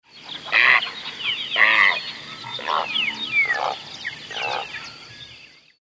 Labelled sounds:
Cocoi Heron (Ardea cocoi)
- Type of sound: call
- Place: Ruta Transpantaneira, Pocone, MG, Brazil
- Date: 1996-12-01